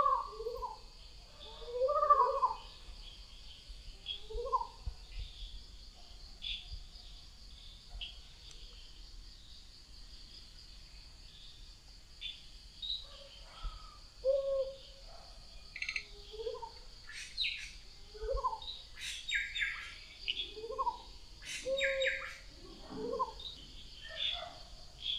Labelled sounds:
Mottled Wood Owl (Strix ocellata)
- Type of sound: call